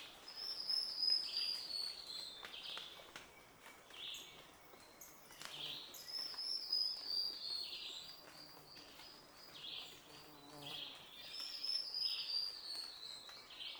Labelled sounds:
Squamate Antbird (Myrmoderus squamosus)
- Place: Tapiraí, São Paulo, Brazil
- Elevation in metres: 650
- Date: 2021-01-03 06:00